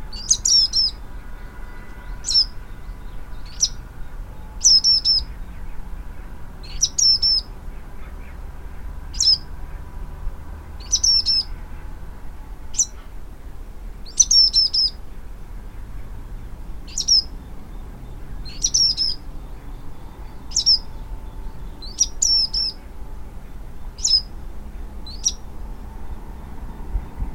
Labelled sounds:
Ochraceous-breasted Flycatcher (Nephelomyias ochraceiventris)
- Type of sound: dawn song